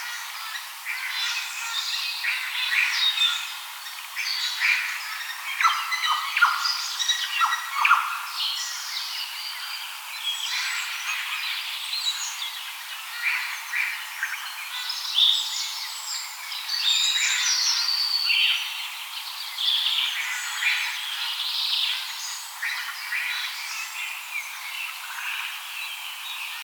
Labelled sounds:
Eurasian Jay (Garrulus glandarius)
- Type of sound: spring call